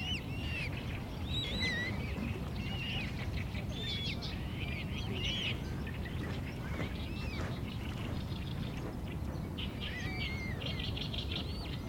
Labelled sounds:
Eurasian Coot (Fulica atra)